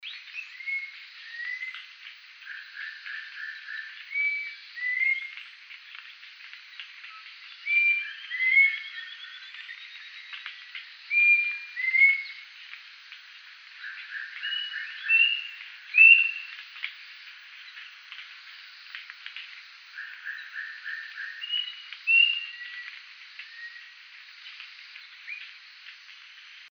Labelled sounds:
Rusty-breasted Cuckoo (Cacomantis sepulcralis)
- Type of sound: song
- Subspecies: sepulcralis
- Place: Park HQ lower area, Samar Island NP, Eastern Visayas, Philippines
- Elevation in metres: 190
- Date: 2020-02-23 09:59